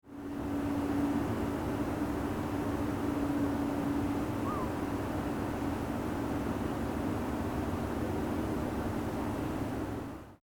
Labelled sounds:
Eurasian Bittern (Botaurus stellaris)
- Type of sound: flight call
- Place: Loo, Jõelähtme Parish, Harju maakond, Estonia
- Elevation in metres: 40
- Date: 2019-10-13 21:14